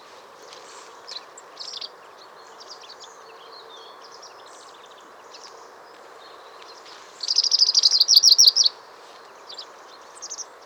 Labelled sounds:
Cirl Bunting (Emberiza cirlus)